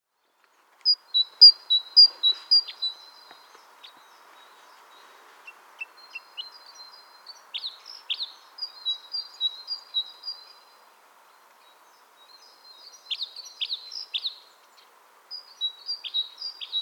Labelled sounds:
Red Crossbill (Loxia curvirostra)
- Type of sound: song
- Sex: male
- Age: adult
- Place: Angarnsjöängen, Vallentuna Municipality, Stockholms län, Sweden
- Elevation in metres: 10
- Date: 2022-03-27 10:30
- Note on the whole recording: Singing from pine tree